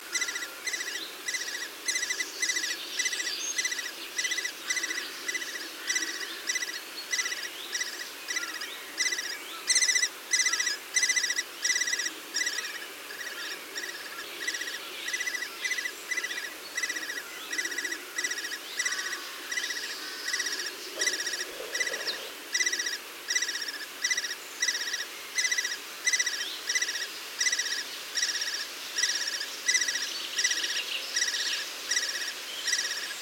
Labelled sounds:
Great Spotted Woodpecker (Dendrocopos major)
- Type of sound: call
- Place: Vourey, France
- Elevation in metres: 185
- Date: 2006-05-24 11:00
- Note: youngs in nest